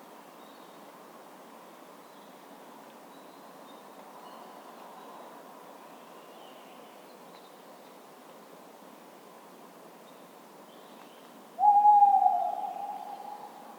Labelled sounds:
Tawny Owl (Strix aluco)
- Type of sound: song